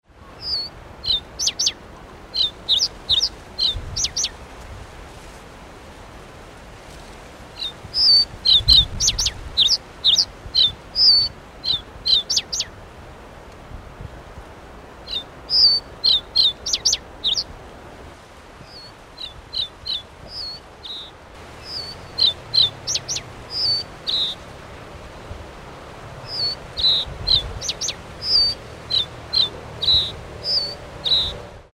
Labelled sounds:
Common Reed Bunting (Emberiza schoeniclus)
- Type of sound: song
- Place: Russian Federation
- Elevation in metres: 0
- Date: 2013-07-20 13:30